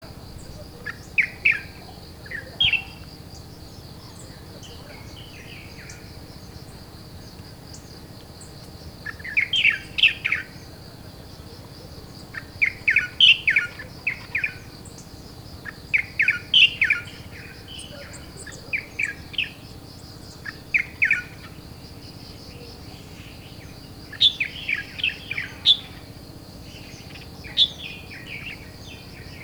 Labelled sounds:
Light-vented Bulbul (Pycnonotus sinensis)
- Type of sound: song
- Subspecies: sinensis
- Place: “ Near Cixi” Hangzhou Bay Wetlands Centre, China
- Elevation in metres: 5
- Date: 2010-10-08 11:00